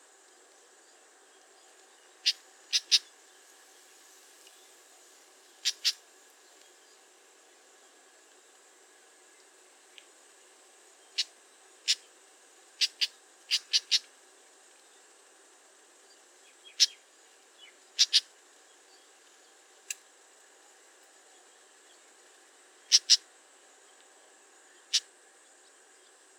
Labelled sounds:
Oriental Reed Warbler (Acrocephalus orientalis)
- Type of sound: call